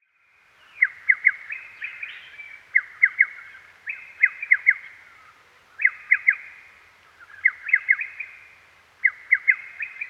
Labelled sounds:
Striated Pardalote (Pardalotus striatus)
- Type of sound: song
- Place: Mount Moffatt, Maranoa Regional, Queensland, Australia
- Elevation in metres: 650
- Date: 2018-08-22 07:00